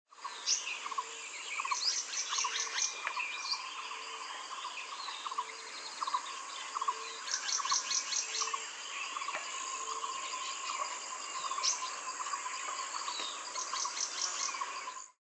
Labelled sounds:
Black-naped Monarch (Hypothymis azurea)
- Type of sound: call
- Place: Manas National Park, Assam, India
- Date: 2018-04-08 16:00